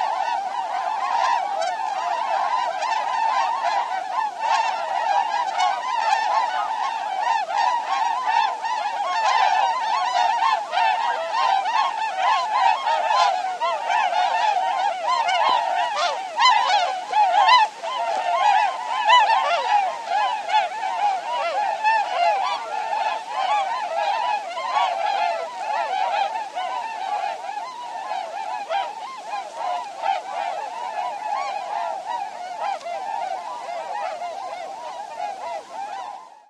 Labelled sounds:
Tundra Swan (Cygnus columbianus)
- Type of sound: flight call